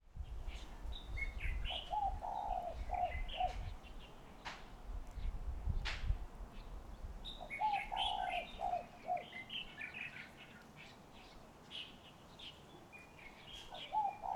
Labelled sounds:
Spotted Dove (Spilopelia chinensis)
- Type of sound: song
- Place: Taiwan, Kaohsiung City
- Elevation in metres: 20
- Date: 2013-02-11 15:30